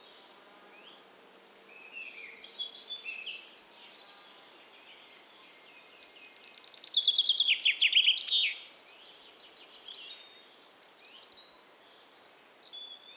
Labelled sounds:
Common Chaffinch (Fringilla coelebs)
- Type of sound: song